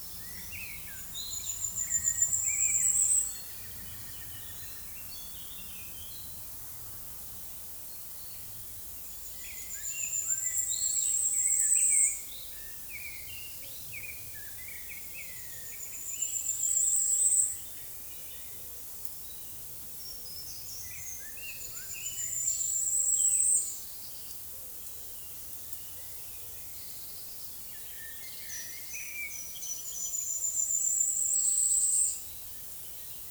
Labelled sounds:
Common Firecrest (Regulus ignicapilla)
- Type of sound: song
- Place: Galez, Hautes-Pyrénées, Occitanie, France
- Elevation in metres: 480
- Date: 2021-05-12 07:03